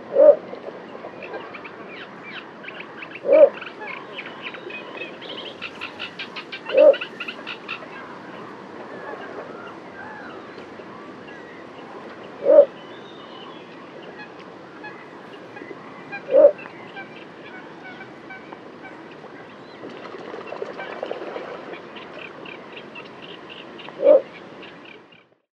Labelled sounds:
Little Bittern (Ixobrychus minutus)
- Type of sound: song